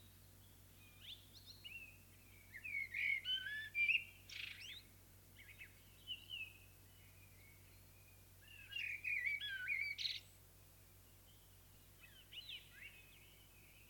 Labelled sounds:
Common Blackbird (Turdus merula)
- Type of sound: dawn song